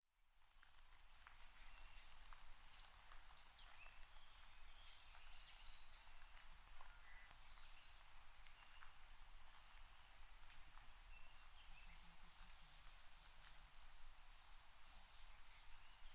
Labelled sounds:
Hume's Leaf Warbler (Phylloscopus humei)
- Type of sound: call
- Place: Doi Ang Khang, North Western Thailand, Thailand
- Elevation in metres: 1400
- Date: 2023-11-08 09:00